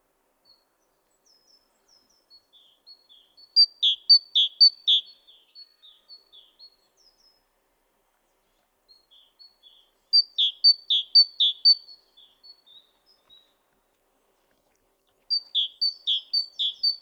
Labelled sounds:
Great Tit (Parus major)
- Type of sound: song